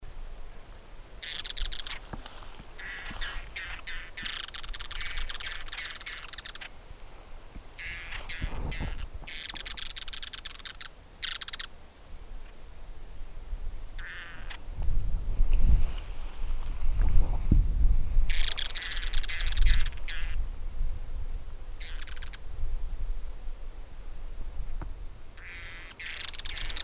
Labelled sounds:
Chotoy Spinetail (Schoeniophylax phryganophilus)
- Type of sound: song
- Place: Campo Avalos, Rio Mirinay-cerca Casco Cambai, Monte Caseros, Corrientes, Argentina
- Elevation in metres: 80
- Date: 2010-08-20